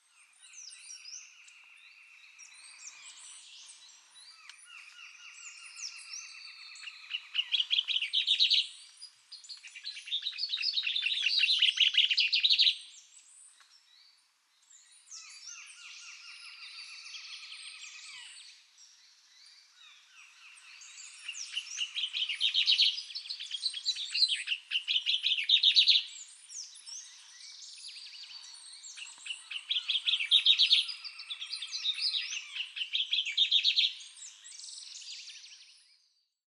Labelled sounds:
Two-banded Warbler (Myiothlypis bivittata)
- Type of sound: song